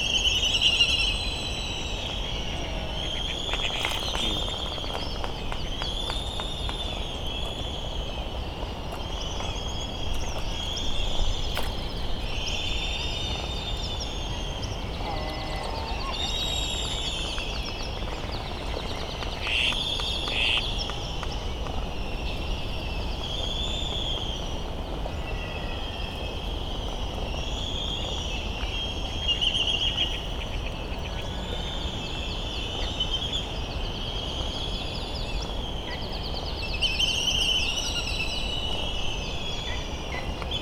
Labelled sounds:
Laysan Duck (Anas laysanensis)
- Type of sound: call